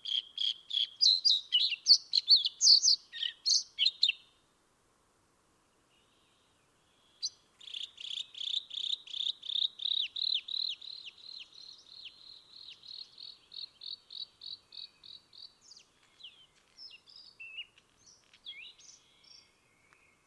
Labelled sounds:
Bluethroat (Luscinia svecica)
- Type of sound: song